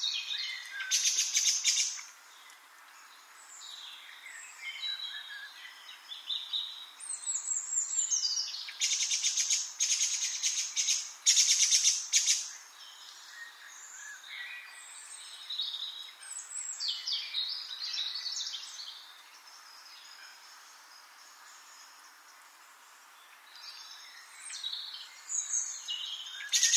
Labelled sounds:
Song Thrush (Turdus philomelos)